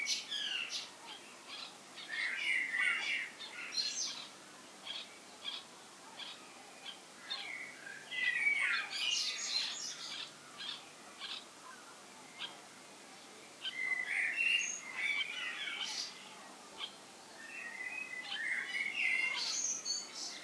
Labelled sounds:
Little Tern (Sternula albifrons)
- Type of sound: call, flight call
- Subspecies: albifrons
- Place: Knott End-on-Sea, Fylde, Lancashire, England, United Kingdom
- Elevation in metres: 0
- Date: 2019-06-25 03:50